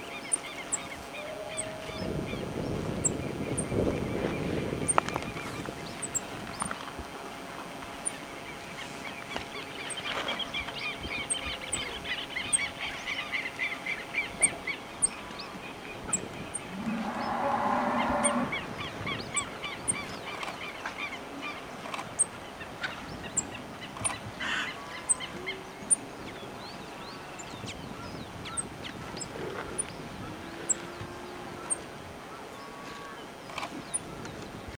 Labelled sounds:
Yellow Cardinal (Gubernatrix cristata)
- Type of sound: call